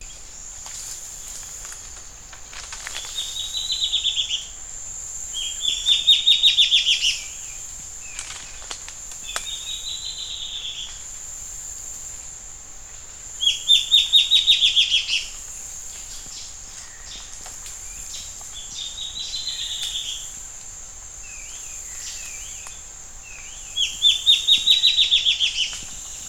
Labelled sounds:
Black-chinned Antbird (Hypocnemoides melanopogon)
- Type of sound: song
- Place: Junglaven area, Amazonas 100 -, Venezuela
- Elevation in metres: 300
- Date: 1993-11-01